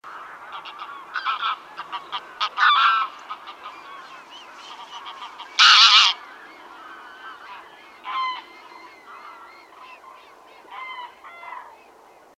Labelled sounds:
Greylag Goose (Anser anser)
- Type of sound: call, flight call
- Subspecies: anser
- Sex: female, male
- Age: adult
- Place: Gmina Somianka (near Somianka-Parcele), Powiat wyszkowski, Mazowieckie, Poland
- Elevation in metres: 100
- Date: 2021-01-22 15:40